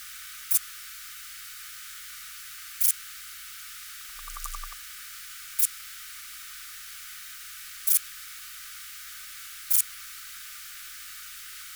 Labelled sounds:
Maquis Bush-cricket (Rhacocleis silvestrii)
- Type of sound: calling song